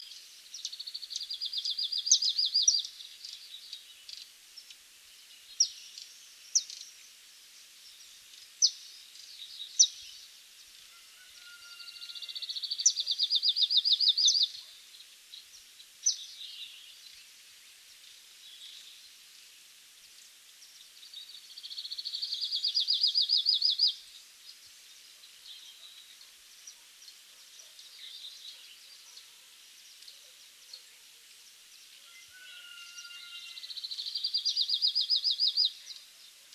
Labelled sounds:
Pale-legged Warbler (Myiothlypis signata)
- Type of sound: song
- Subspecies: signata
- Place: Apaya-Andamarca road, Junín, Peru
- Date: 2008-08-06 06:00
- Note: ID certainty 95%. (Archiv. tape 537 side A track 177 seq. A)